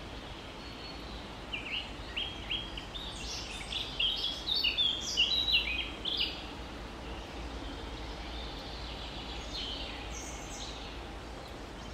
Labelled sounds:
Eurasian Blackcap (Sylvia atricapilla)
- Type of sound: song